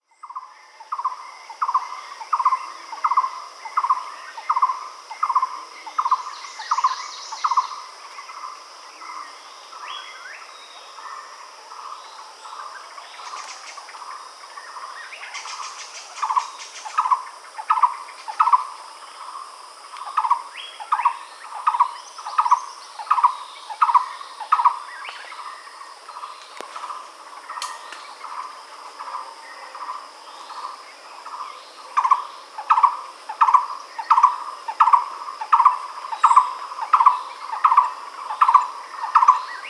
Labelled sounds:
Blue-throated Barbet (Psilopogon asiaticus)
- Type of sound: song
- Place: Phanoenthung, Kaengkrachan NP, Thailand
- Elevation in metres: 900
- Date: 2014-04-02 08:30